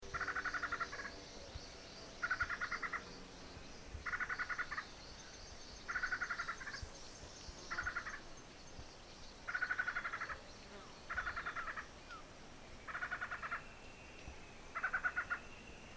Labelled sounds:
Sooretama Slaty Antshrike (Thamnophilus ambiguus)
- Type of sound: song
- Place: Reserva Ecológica dos Petroleiros, Tinguá, Nova Iguaçu, RJ, Brazil
- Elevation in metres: 200
- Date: 2016-09-03 10:30